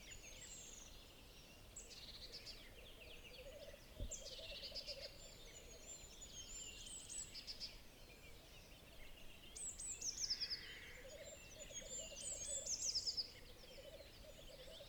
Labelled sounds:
Black Grouse (Lyrurus tetrix)
- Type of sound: song